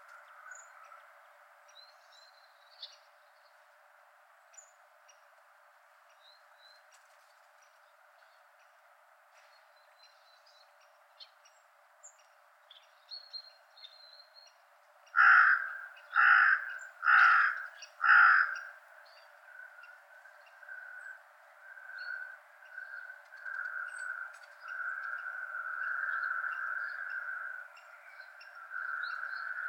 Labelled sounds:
Carrion Crow (Corvus corone)
- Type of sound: call